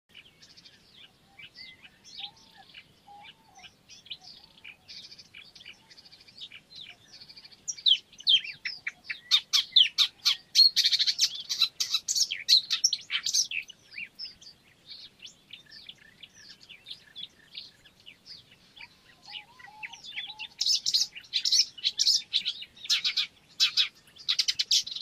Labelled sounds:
Marsh Warbler (Acrocephalus palustris)
- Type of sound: song
- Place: Oder-Spree (near Tauche), Brandenburg, Germany
- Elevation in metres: 60
- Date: 2018-06-09 04:35